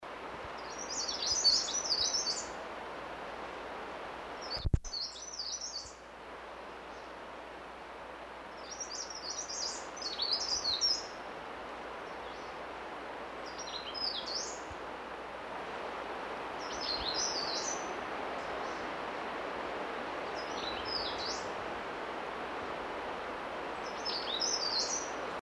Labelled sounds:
Island Leaf Warbler (Phylloscopus poliocephalus)
- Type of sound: song
- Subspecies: giulianettii
- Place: "Ambua Lodge" area, Southern Highlands Province, Papua New Guinea
- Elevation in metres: 2080
- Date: 1999-08-06 13:30